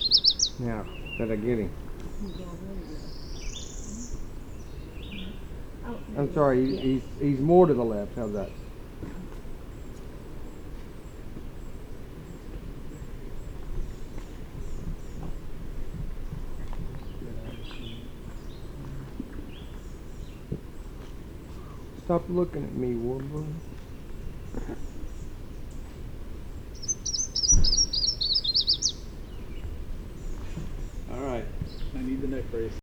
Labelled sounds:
Yellow-throated Warbler (Setophaga dominica)
- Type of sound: song